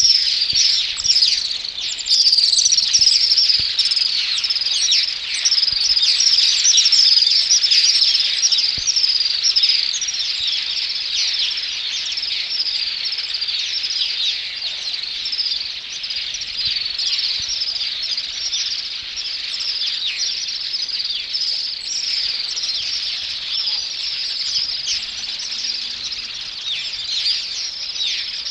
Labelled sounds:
South African Cliff Swallow (Petrochelidon spilodera)
- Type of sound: call